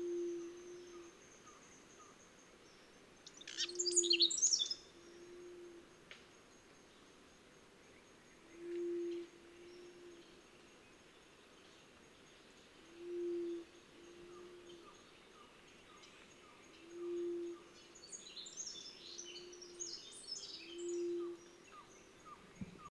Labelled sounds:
Rufous-browed Wren (Troglodytes rufociliatus)
- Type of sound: song